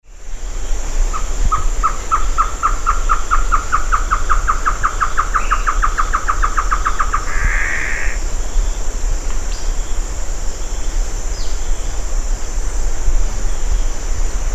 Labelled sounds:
Great Antshrike (Taraba major)
- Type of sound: song
- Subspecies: melanurus
- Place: Amazonia Lodge, Alto Madre de Dios, Peru
- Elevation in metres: 450
- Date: 2009-06-23 14:30